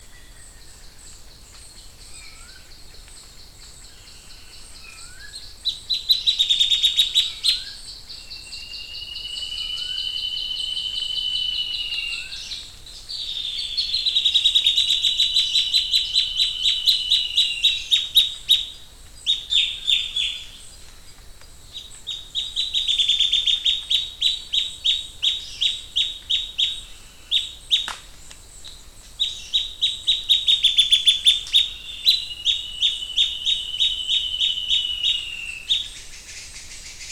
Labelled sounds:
Lesser Woodcreeper (Xiphorhynchus fuscus)
- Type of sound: song
- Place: Ubatuba - Folha Seca road, Sao Paulo, Brazil
- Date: 2004-07-22 17:15
- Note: ID certainty 100%. (Archiv. tape 321 side A track 21 seq. A)